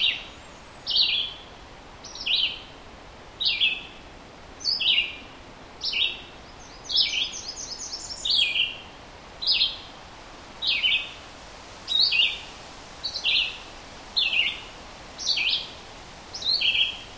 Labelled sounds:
Red-eyed Vireo (Vireo olivaceus)
- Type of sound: song